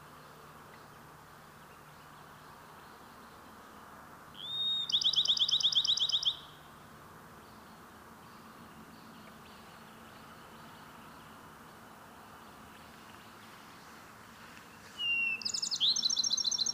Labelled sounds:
Bachman's Sparrow (Peucaea aestivalis)
- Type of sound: song